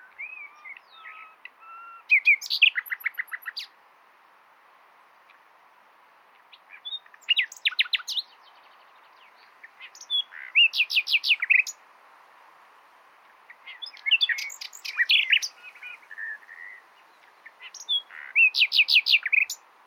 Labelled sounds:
Common Nightingale (Luscinia megarhynchos)
- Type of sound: song